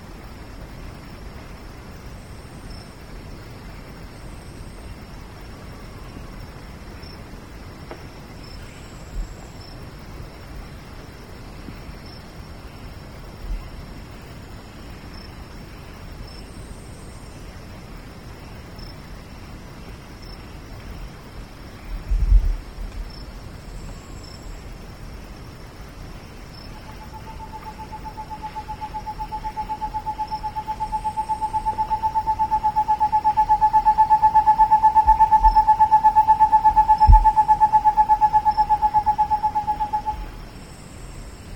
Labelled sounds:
Rufescent Screech Owl (Megascops ingens)
- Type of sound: Long songs